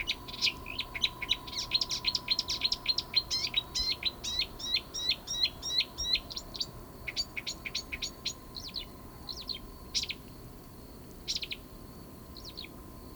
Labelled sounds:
Marsh Warbler (Acrocephalus palustris)
- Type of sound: song